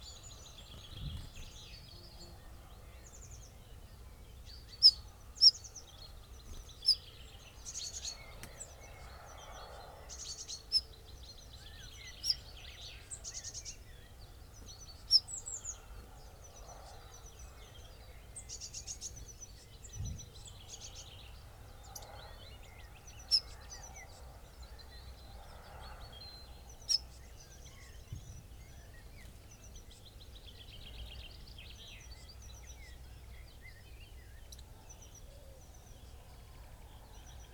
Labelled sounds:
Willow Warbler (Phylloscopus trochilus)
- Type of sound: call
- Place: Ryedale District (near West Lutton), North Yorkshire, England, United Kingdom
- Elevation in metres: 90
- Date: 2015-05-13 05:08